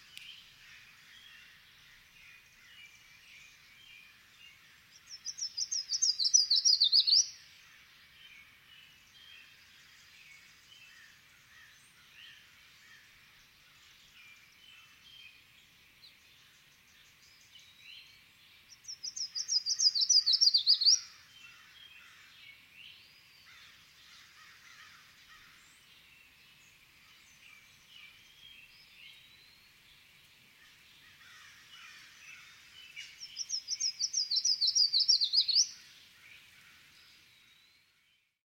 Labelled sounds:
Yellow-throated Warbler (Setophaga dominica)
- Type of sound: song